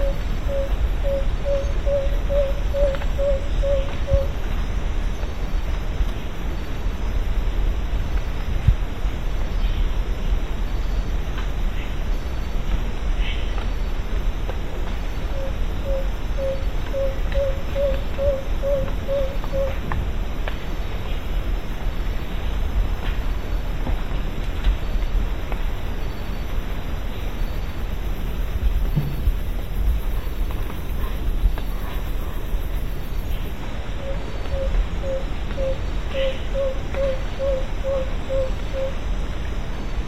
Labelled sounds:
Tawny-bellied Screech Owl (Megascops watsonii)